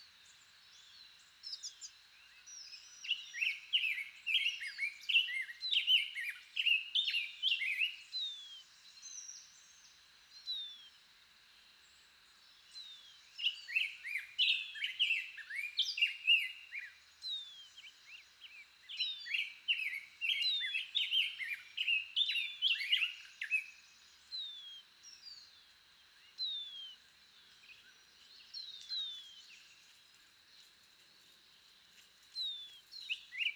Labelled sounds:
Black-headed Grosbeak (Pheucticus melanocephalus)
- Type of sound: song